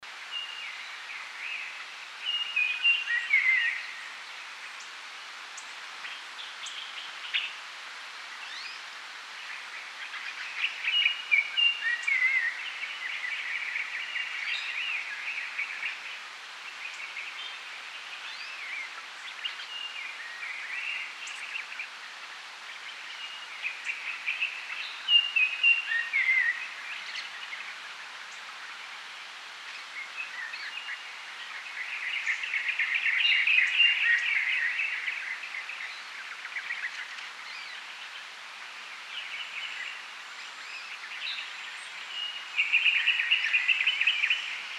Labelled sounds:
Philippine Bulbul (Hypsipetes philippinus)
- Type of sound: song
- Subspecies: saturatior
- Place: Maragusan (San Mariano) (near Maragusan), Compostela Valley, Davao Region, Philippines
- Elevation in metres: 800
- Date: 2020-02-12 17:47